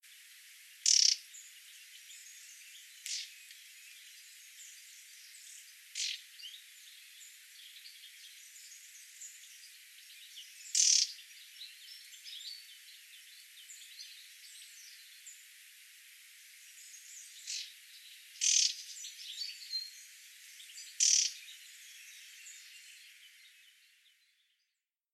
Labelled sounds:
Moltoni's Warbler (Curruca subalpina)
- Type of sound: call
- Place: Galéria, Haute-Corse, Corse, France
- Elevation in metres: 240
- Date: 2015-05-09 19:00